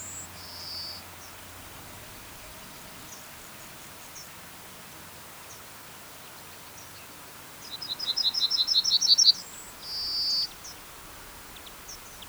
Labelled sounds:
Yellowhammer (Emberiza citrinella)